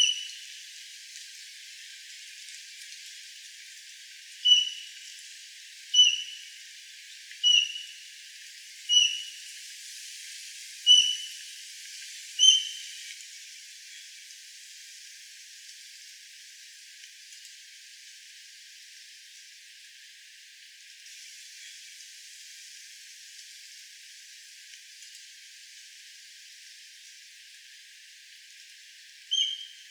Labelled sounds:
Black-and-white Hawk-Eagle (Spizaetus melanoleucus)
- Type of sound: song